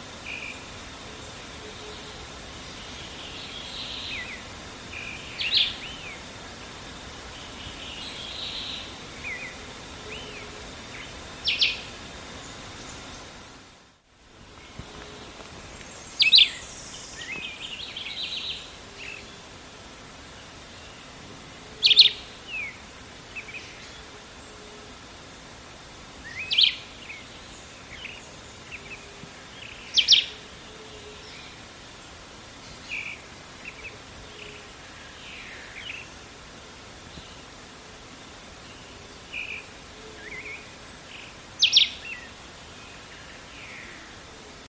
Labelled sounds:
Chivi Vireo (Vireo chivi)
- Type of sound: song-like call